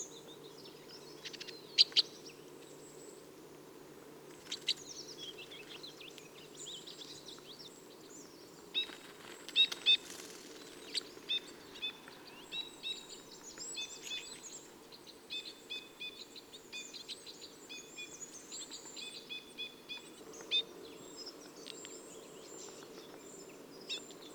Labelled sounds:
Two-barred Crossbill (Loxia leucoptera)
- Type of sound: call